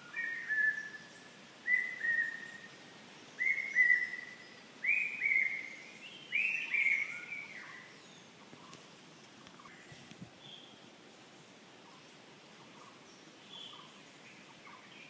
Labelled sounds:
Dark Hawk-Cuckoo (Hierococcyx bocki)